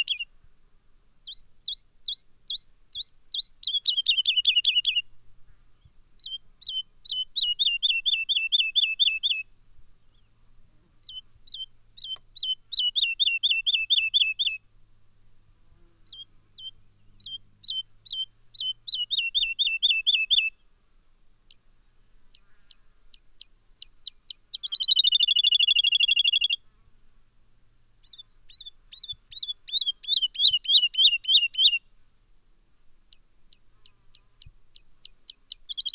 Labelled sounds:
Woodlark (Lullula arborea)
- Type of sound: song